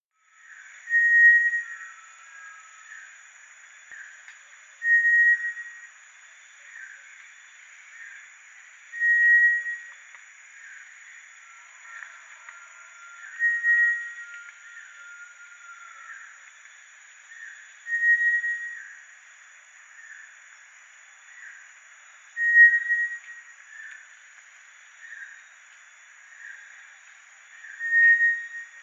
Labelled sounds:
Cinereous Tinamou (Crypturellus cinereus)
- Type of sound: song
- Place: Morro de Calzada, San Martín, Peru
- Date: 2008-01-03 18:45
- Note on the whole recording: ID certainty 100%. (Archiv. tape 525 side A track 169 seq. A)